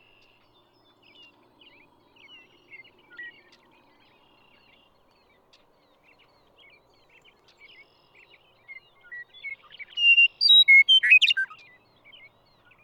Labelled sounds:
Western Meadowlark (Sturnella neglecta)
- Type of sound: song